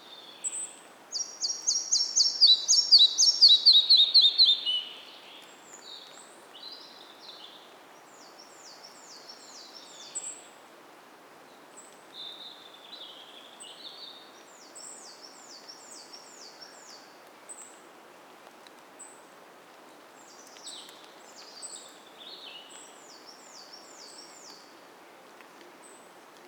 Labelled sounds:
Red-breasted Flycatcher (Ficedula parva)
- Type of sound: song